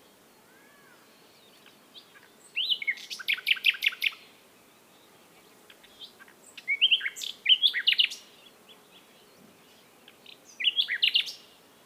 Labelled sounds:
Common Nightingale (Luscinia megarhynchos)
- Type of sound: song